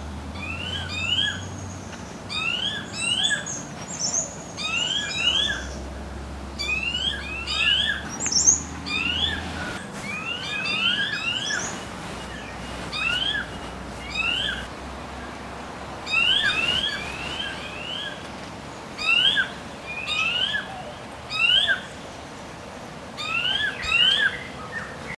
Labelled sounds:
Clay-colored Thrush (Turdus grayi)
- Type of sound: call